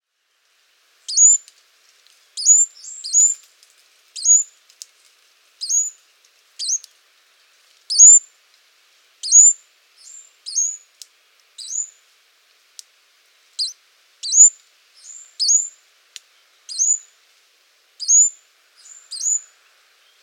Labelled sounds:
Madeira Firecrest (Regulus madeirensis)
- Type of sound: alarm call, call
- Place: RIB Frio-Viveiro Trutas (near Ribeiro Frio), Madeira, Portugal
- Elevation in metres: 900
- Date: 2022-07-10 07:00